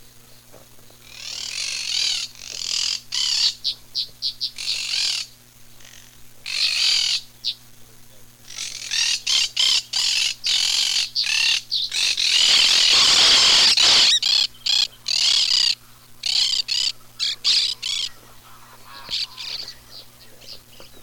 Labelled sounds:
Monk Parakeet (Myiopsitta monachus)
- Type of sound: call, calls, taking flight
- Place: South of Pixaim, Mato Grosso, Brazil
- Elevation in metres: 115
- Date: 1993-11-19